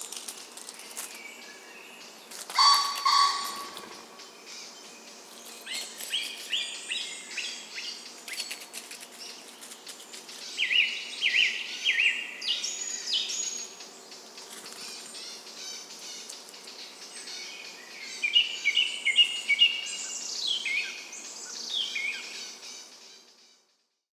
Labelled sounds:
Song Thrush (Turdus philomelos)
- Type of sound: song